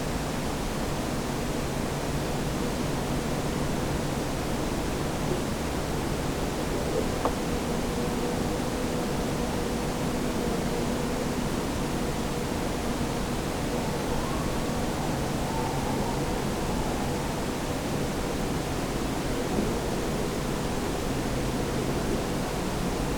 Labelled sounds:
Ural Owl (Strix uralensis)
- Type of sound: song